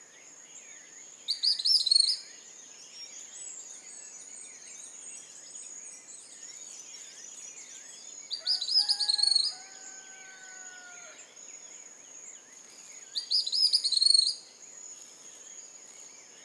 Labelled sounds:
Grey Kingbird (Tyrannus dominicensis)
- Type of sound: call